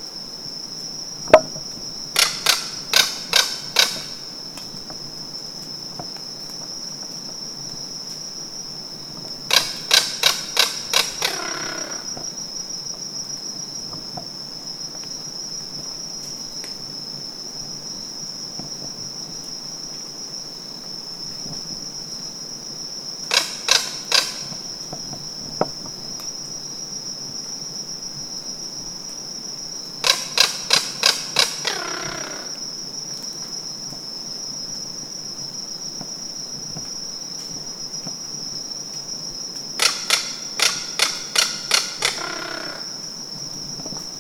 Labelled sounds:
Crested Caracara (Caracara plancus)
- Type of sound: song